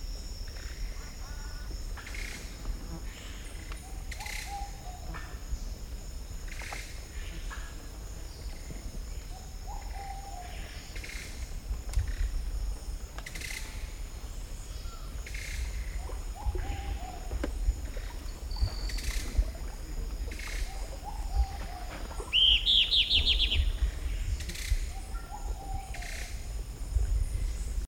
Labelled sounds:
Yellow-crowned Elaenia (Myiopagis flavivertex)
- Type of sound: call